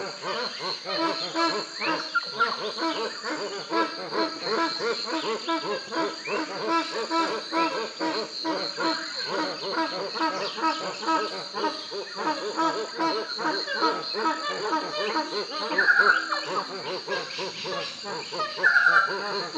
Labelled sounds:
Magpie Goose (Anseranas semipalmata)
- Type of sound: call